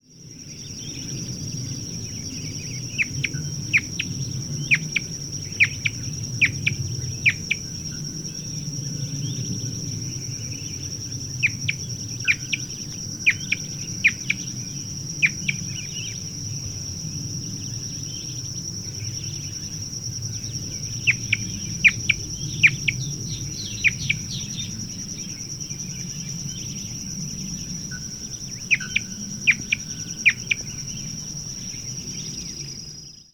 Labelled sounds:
Marsh Antwren (Formicivora acutirostris)
- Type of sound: song
- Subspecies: paludicola
- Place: Estrada dos Mirandas, Salesópolis, São Paulo, Brazil
- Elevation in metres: 850
- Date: 2019-12-18 12:30